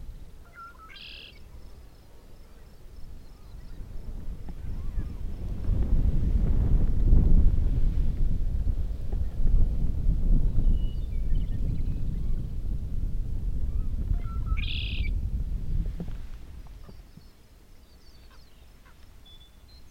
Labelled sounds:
Red-winged Blackbird (Agelaius phoeniceus)
- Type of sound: song